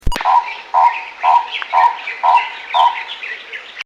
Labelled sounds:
Purple-crested Turaco (Gallirex porphyreolophus)
- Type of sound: call
- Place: Kibungo area, Rwanda
- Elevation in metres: 1406
- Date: 2010-04-25 12:54